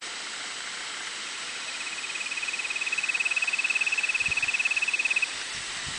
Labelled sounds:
Spotted Nothura (Nothura maculosa)
- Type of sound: song
- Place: Campo Belo do Sul, Santa Catarina, Brazil
- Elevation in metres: 900
- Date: 2012-09-07 14:34